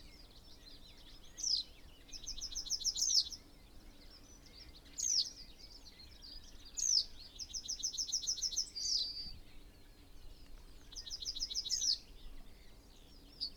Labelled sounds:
Western Yellow Wagtail (Motacilla flava)